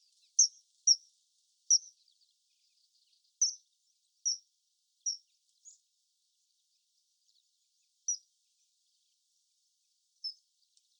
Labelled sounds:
Common Kingfisher (Alcedo atthis)
- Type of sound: call
- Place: Saint-Martin-de-Crau, Bouches-du-Rhône, Provence-Alpes-Côte d'Azur, France
- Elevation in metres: 20
- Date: 2018-10-21 10:00